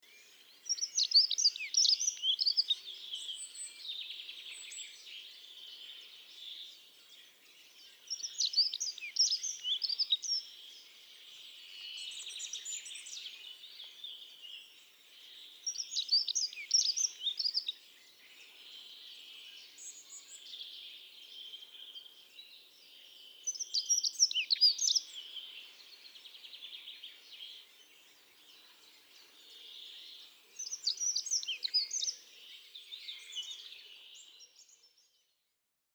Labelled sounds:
Dunnock (Prunella modularis)
- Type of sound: song
- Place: Helgøya, Ringsaker, Hedmark, Norway
- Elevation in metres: 280
- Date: 2022-04-18 11:31